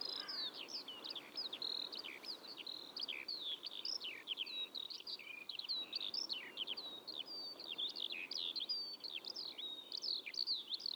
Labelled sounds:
Eurasian Skylark (Alauda arvensis)
- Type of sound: song